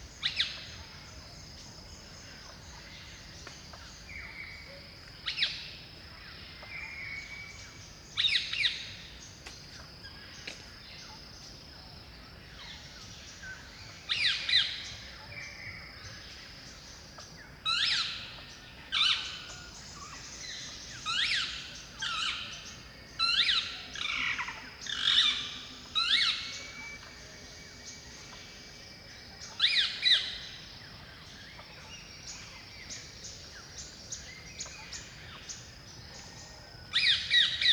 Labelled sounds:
Rose-ringed Parakeet (Psittacula krameri)
- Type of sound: call